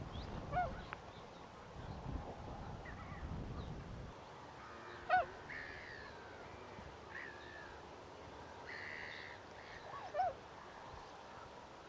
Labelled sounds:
Tundra Swan (Cygnus columbianus)
- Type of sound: call
- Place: Arles, Bouches-du-Rhône, Provence-Alpes-Côte d'Azur, France
- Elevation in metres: 0
- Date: 2019-02-08 10:00